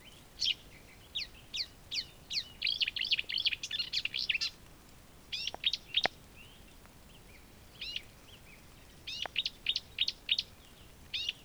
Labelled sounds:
Marsh Warbler (Acrocephalus palustris)
- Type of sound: dawn song